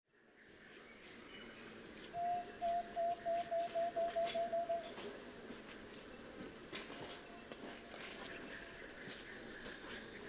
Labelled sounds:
Yellow-spotted Barbet (Buccanodon duchaillui)
- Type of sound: song
- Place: Ankasa NR, Ghana
- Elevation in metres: 100
- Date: 2017-11-08 13:30